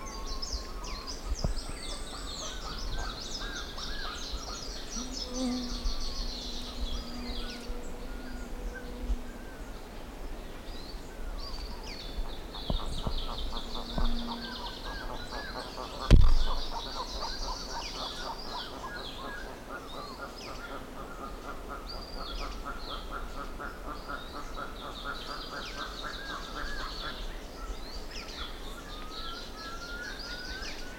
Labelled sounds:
Andean Guan (Penelope montagnii)
- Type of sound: call